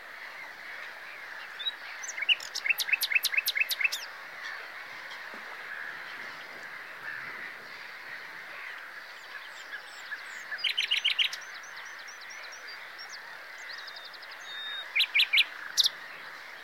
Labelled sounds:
Common Nightingale (Luscinia megarhynchos)
- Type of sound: song